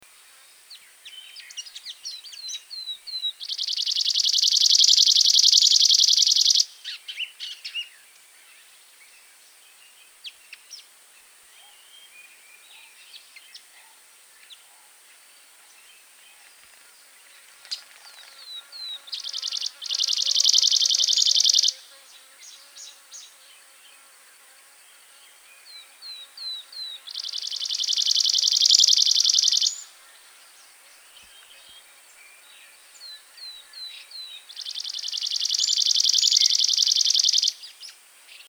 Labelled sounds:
Cinnamon Bracken Warbler (Bradypterus cinnamomeus)
- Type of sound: song
- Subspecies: nyassae
- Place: Rocky outcrop near Chowo Forest patch, Nyika NP, Chitipa, Northern Region, Malawi
- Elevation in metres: 2200
- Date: 2015-12-02 08:24